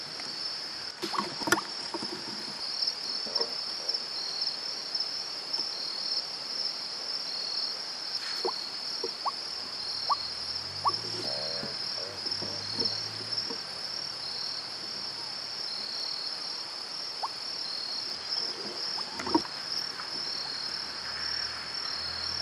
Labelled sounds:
Pauraque (Nyctidromus albicollis)
- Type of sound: call
- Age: adult
- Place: Monte Alegre, Comunidade Tinguizal Kalunga, Goiás, Brazil
- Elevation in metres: 460
- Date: 2023-03-25 5:33
- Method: in the hand